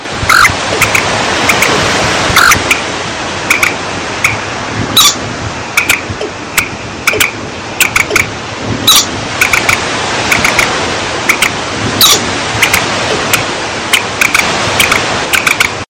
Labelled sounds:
Common Moorhen (Gallinula chloropus)
- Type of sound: call
- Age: juvenile
- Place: tp sam son, Thanh Hoa, Vietnam
- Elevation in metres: 0
- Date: 2014-07-01 21:30
- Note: Cuộc gọi di cư chim vị thành niên xen lẫn tiếng sóng biển và chim cumnum